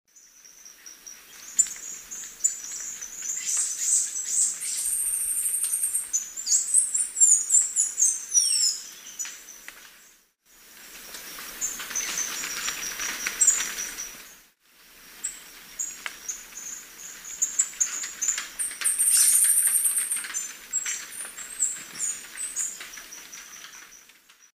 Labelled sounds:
Black-chinned Mountain Tanager (Anisognathus notabilis)
- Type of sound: call, song
- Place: Esmeraldas: San Vicente Alto, Cordillera de Lachas, Cotacachi-Cayapas Ecological Reserve, Ecuador
- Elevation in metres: 1750